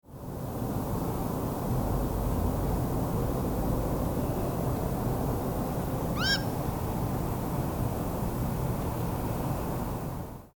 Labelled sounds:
Fieldfare (Turdus pilaris)
- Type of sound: nocturnal flight call
- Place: Pihlajamäki, Helsinki, Uusimaa, Finland
- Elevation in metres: 40
- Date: 2020-04-20 00:32